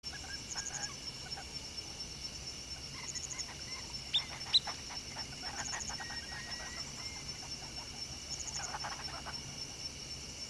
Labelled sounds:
Long-billed Dowitcher (Limnodromus scolopaceus)
- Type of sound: call
- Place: Chomes, Puntarenas, Costa Rica
- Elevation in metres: 0
- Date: 2017-01-23 22:30